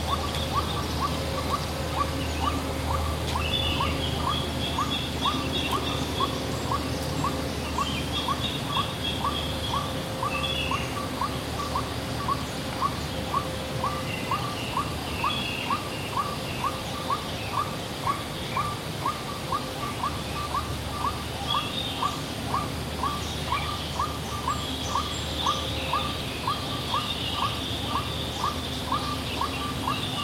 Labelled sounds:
White-breasted Waterhen (Amaurornis phoenicurus)
- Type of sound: call
- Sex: female, male
- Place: Bogor Botanical Gardens, Bogor, West Java, Indonesia
- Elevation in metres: 280
- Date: 2015-03-30 08:00
- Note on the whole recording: Before this call 2 couples were seen chasing each other (even climbing to small trees)